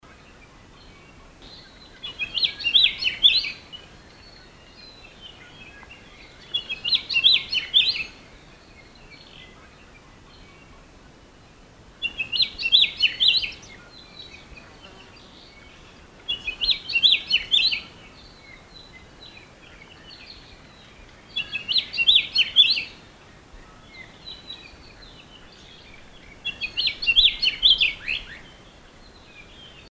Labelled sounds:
Akiapolaau (Hemignathus wilsoni)
- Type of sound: song
- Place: Kipuka Ahiu, Powerline Road, Station 26-1, Hawaii County, Hawaii, United States
- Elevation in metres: 1770
- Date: 2015-10-13 12:00